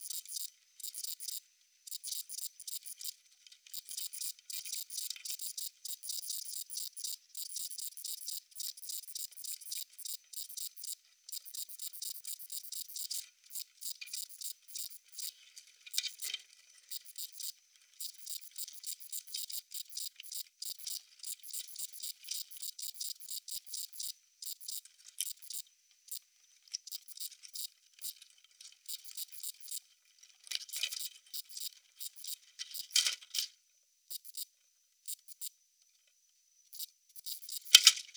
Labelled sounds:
Ligurian Alpine Bush-cricket (Anonconotus ligustinus)
- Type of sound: courtship song